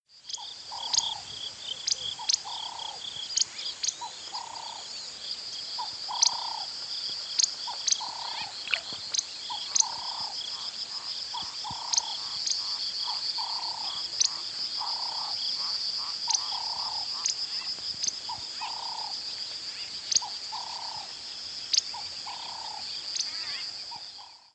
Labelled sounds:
Chirping Cisticola (Cisticola pipiens)
- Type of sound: call
- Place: Nambwa Campsite / Island, Zambezi Region, Namibia
- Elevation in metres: 950
- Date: 1999-12-10 10:30
- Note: A single bird calling from wetland / swamp habitat close to open water. Original recording analogue; converted to digital. Recording modified slightly, using high pass and low pass filtering, as well as slight amplification